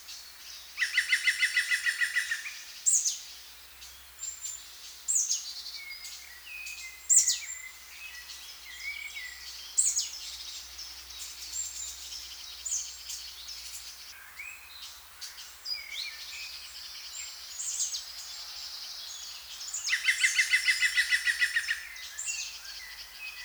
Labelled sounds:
European Green Woodpecker (Picus viridis)
- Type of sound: song
- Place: Galez, Hautes-Pyrénées, Occitanie, France
- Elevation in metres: 480
- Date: 2021-05-12 06:17